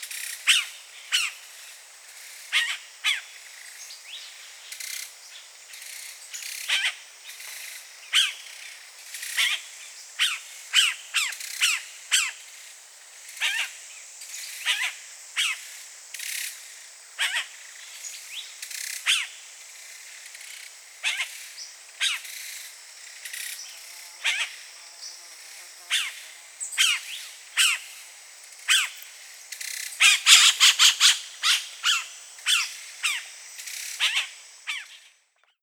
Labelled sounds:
Yellow-rumped Cacique (Cacicus cela)
- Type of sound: call